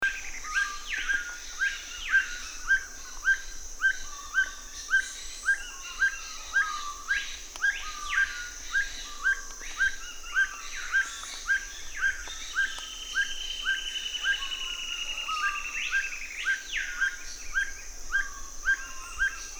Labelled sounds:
Black Bushbird (Neoctantes niger)
- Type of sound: song
- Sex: male
- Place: Canutama, Amazonas, Brazil
- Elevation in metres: 90
- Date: 2016-06-01 09:00